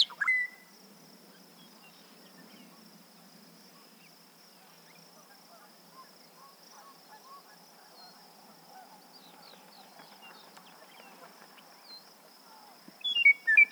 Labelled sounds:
Western Meadowlark (Sturnella neglecta)
- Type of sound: song